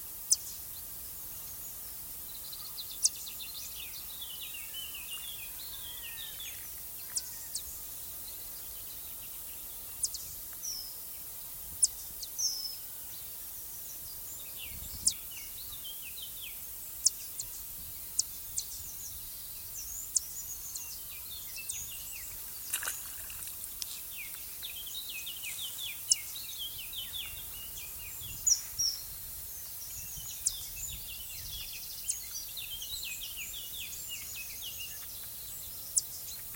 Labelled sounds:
Zitting Cisticola (Cisticola juncidis)
- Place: Estuário do Âncora, Caminha, Viana do Castelo, Portugal
- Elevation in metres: 0
- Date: 2022-07-17 06:31